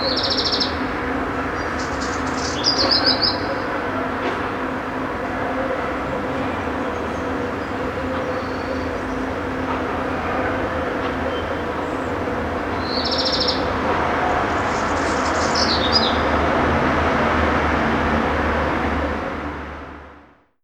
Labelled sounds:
Black Redstart (Phoenicurus ochruros)